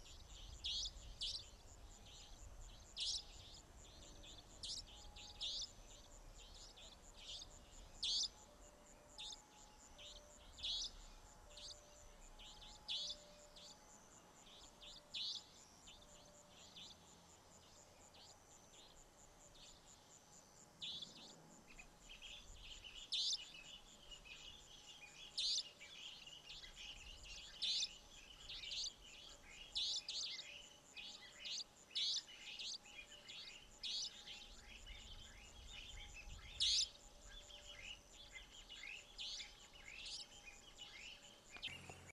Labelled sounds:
Savanna Nightjar (Caprimulgus affinis)
- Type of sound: song